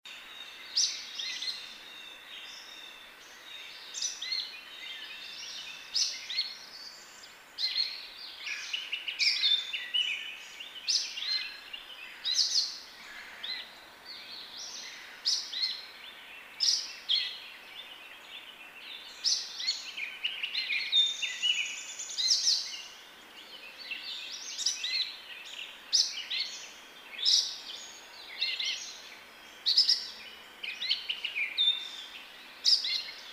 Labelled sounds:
Red-eyed Vireo (Vireo olivaceus)
- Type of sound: song
- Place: Lower Moreland (near Bryn Athyn), Montgomery County, Pennsylvania, United States
- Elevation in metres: 50
- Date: 2015-05-15 07:45